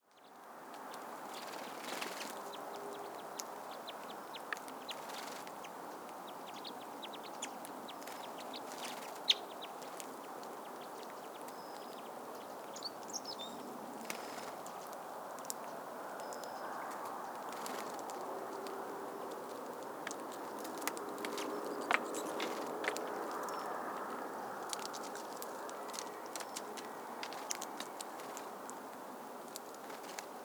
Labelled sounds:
Red Crossbill (Loxia curvirostra)
- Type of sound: call
- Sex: female, male
- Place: Thursley Common NNR (Ockley Common), United Kingdom
- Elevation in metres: 60
- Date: 2020-11-08 08:45
- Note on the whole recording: Group of 6+ giving many 'sub-calls' nd chattering to one another while feeding in small pine. Louder calls towards the end of the cut given by another bird that flew over calling, and circled. A small amount of high pass filter applied in attempt to reduce the awful background road noise